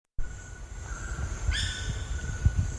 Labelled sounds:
Guianan Red Cotinga (Phoenicircus carnifex)
- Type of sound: song
- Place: Iwokrama Forest, Guyana
- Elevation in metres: 20
- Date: 2006-11-23
- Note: Single call note. 95% certain